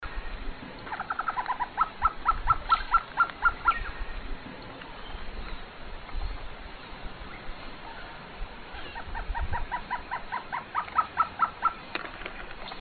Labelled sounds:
Blue-crowned Trogon (Trogon curucui)
- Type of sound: song
- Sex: male
- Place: Pava Negra Nature Reserve - Florencia, Caquetá., Colombia
- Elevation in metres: 1400
- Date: 2020-10-10 16:30